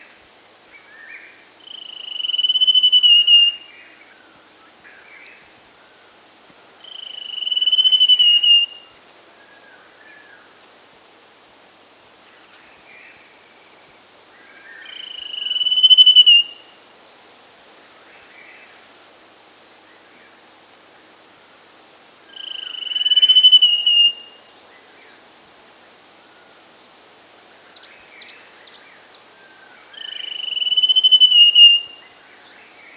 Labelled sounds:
Dark-backed Sibia (Heterophasia melanoleuca)
- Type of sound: song
- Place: Doi Inthanon National Park, Summit, Thailand
- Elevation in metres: 2500
- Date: 1986-01-24 08:10
- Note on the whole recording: One in canopy at forest edge right below summit